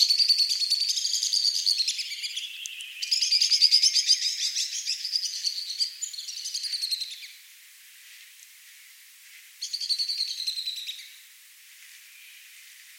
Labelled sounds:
White-throated Swift (Aeronautes saxatalis)
- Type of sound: flight call
- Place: Mojave National Reserve, United States
- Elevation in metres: 1300
- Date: 2015-05-02 07:46
- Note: Recorded with Sennheiser ME64 /K6 microphone & Olympus LS-14 recorder. Modifications: Removed Frequency Band 0 to 2000 and 0 to 1000; Amplified 15 dB Same individuals as XC253896, XC253898, XC253899